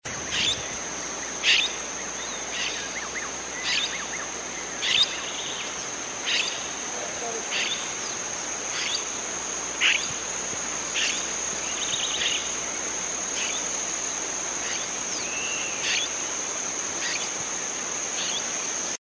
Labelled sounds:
Blue-headed Parrot (Pionus menstruus)
- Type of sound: flight call
- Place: Mata do Xanguá, Us. Trapiche, Rio Formoso, Pernambuco, Brazil
- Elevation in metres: 30
- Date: 2006-11-25